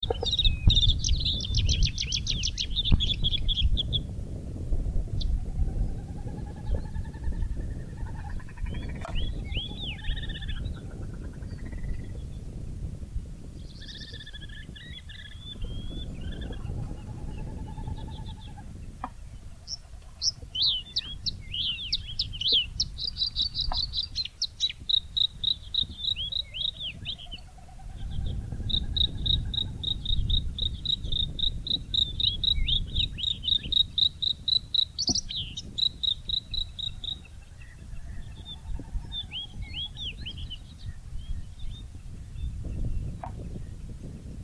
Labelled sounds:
Bluethroat (Luscinia svecica)
- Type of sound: song
- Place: Kougarok Rd at Grand Central River bridge, Nome, Alaska, United States
- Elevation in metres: 140
- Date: 2018-05-27 09:00